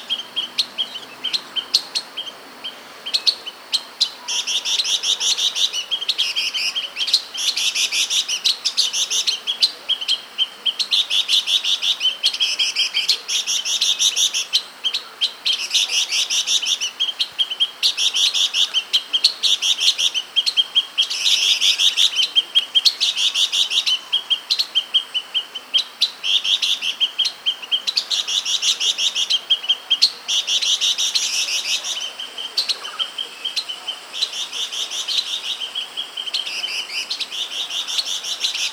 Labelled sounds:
Mountain Wren-Babbler (Gypsophila crassa)
- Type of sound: song
- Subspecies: gularis
- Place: Mount Kinabalu, Sabah, Borneo, Malaysia